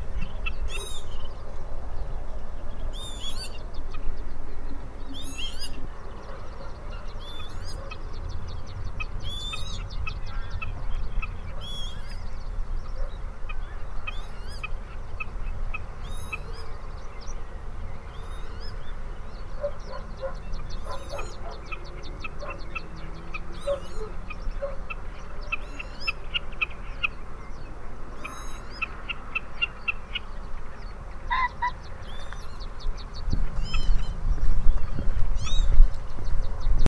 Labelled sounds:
Common Snipe (Gallinago gallinago)
- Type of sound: song